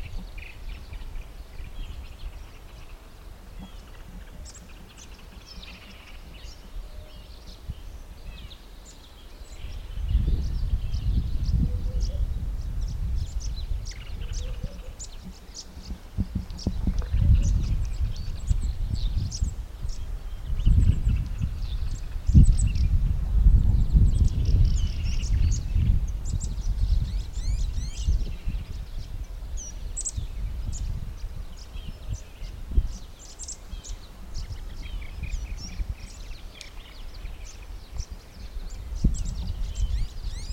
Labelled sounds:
Cape Penduline Tit (Anthoscopus minutus)
- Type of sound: call